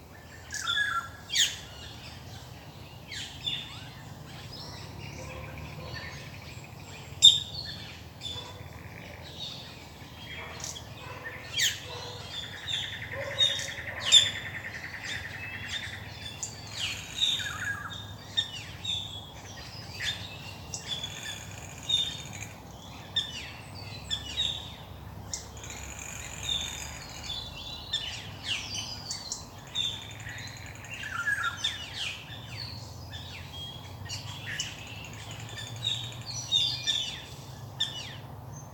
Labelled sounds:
Australasian Figbird (Sphecotheres vieilloti)